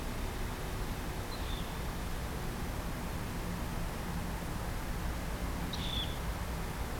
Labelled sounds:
Dunlin (Calidris alpina)
- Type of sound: call, flight call, nocturnal flight call
- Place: Rochefort, Charente-Maritime, Nouvelle-Aquitaine, France
- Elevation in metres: 10
- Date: 2024-01-16 18:40